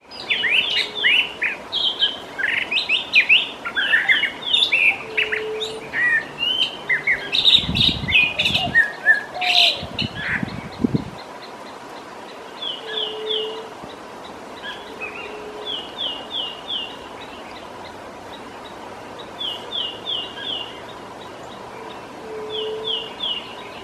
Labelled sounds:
Long-billed Thrasher (Toxostoma longirostre)
- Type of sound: song
- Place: Frontera Audubon, Weslaco, Hidalgo County, Texas, United States
- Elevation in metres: 30
- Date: 2016-04-03 14:50